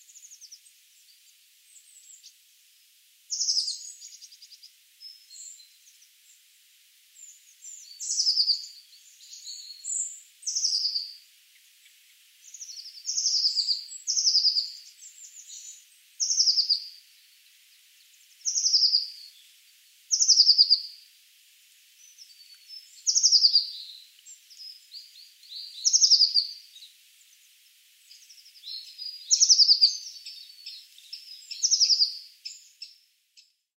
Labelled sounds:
Eurasian Blue Tit (Cyanistes caeruleus)